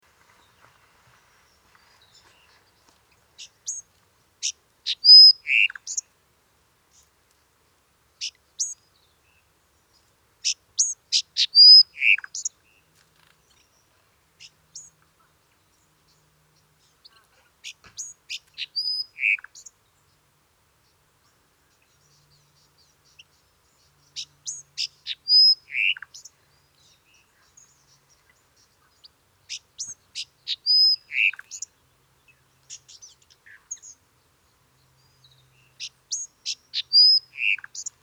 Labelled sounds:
Brown Thornbill (Acanthiza pusilla)
- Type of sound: song
- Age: adult
- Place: Bakers Beach, Tasmania, Australia
- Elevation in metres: 10
- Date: 2020-07-29 10:00